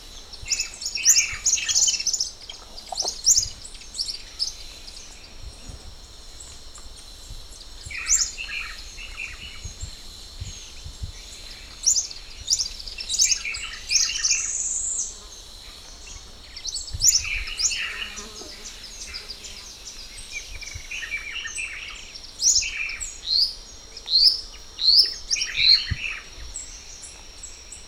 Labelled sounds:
Sao Paulo Tyrannulet (Phylloscartes paulista)
- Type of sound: call, song
- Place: Paraty, Rio de Janeiro, Brazil
- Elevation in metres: 110
- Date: 2016-12-21 07:00